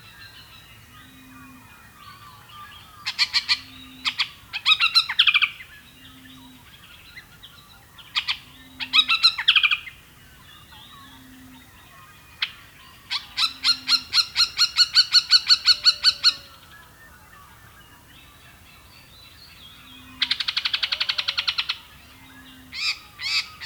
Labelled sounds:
Purple-gaped Honeyeater (Lichenostomus cratitius)